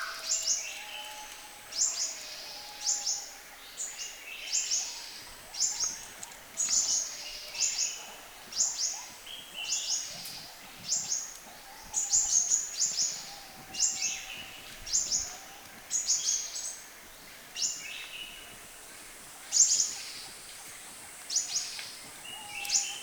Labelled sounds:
Crimson Sunbird (Aethopyga siparaja)
- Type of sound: song